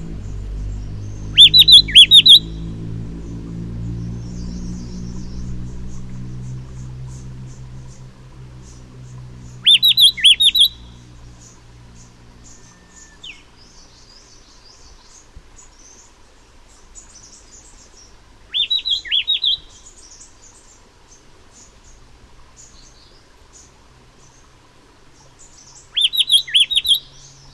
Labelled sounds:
Tawny-breasted Wren-Babbler (Spelaeornis longicaudatus)
- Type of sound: song